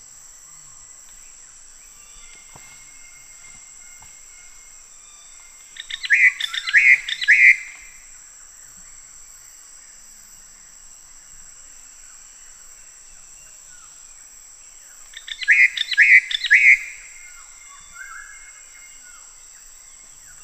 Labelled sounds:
Spangled Drongo (Dicrurus bracteatus)
- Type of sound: song